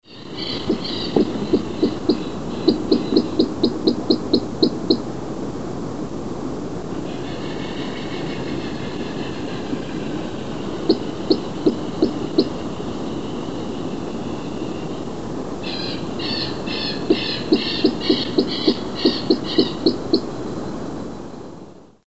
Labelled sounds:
Plumbeous Rail (Pardirallus sanguinolentus)
- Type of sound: song
- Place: PN Lago Puelo, Chubut, Argentina